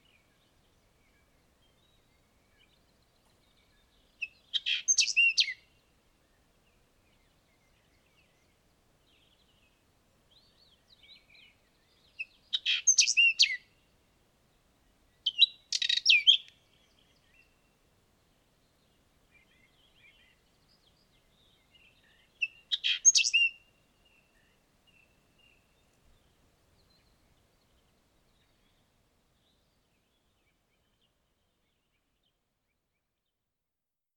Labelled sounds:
Whinchat (Saxicola rubetra)
- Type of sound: song